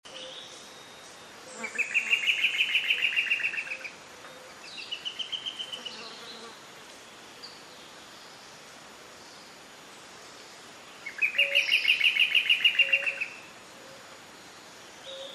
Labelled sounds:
Dusky Antbird (Cercomacroides tyrannina)
- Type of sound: song
- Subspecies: tyrannina
- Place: Hacienda La Clementina, Los Ríos, Ecuador
- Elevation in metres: 50
- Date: 2011-07-04 11:00